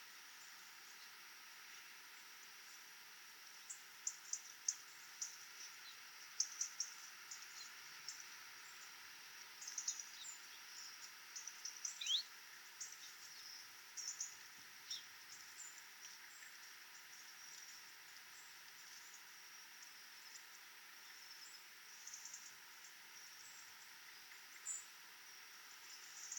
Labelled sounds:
Common Rosefinch (Carpodacus erythrinus)